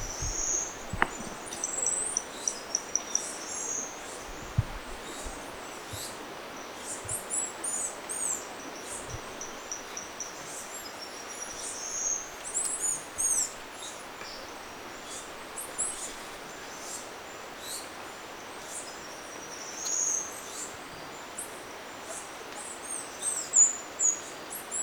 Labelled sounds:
Glistening-green Tanager (Chlorochrysa phoenicotis)
- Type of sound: song